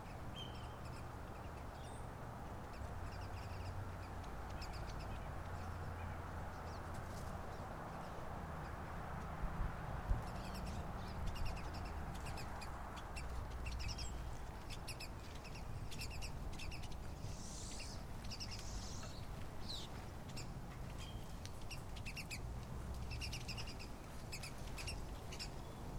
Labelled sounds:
Pine Siskin (Spinus pinus)